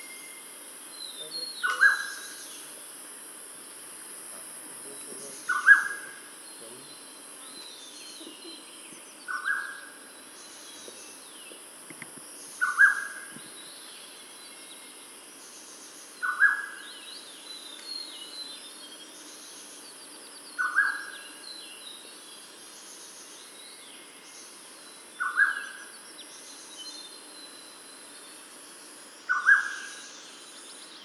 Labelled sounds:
Black-necklaced Scimitar Babbler (Erythrogenys erythrocnemis)
- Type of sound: song